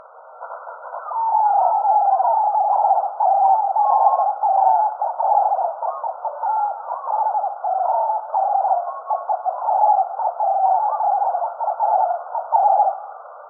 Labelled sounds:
Ross's Turaco (Tauraco rossae)
- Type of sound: duet, song
- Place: Kamembe, Rwanda
- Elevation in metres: 1500
- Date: 2008-05-26 15:06